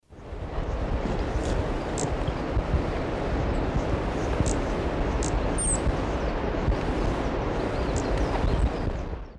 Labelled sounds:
Purple-backed Thornbill (Ramphomicron microrhynchum)
- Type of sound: call
- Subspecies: microrhynchum
- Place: Azuay: Río Mazan, Ecuador
- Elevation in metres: 3300
- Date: 1995-02-15 6:30